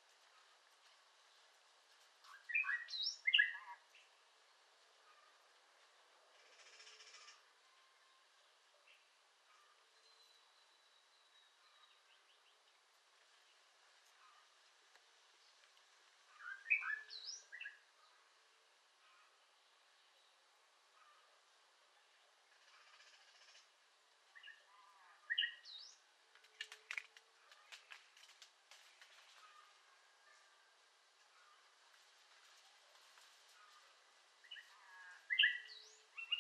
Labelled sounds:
Blue Mockingbird (Melanotis caerulescens)
- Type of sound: song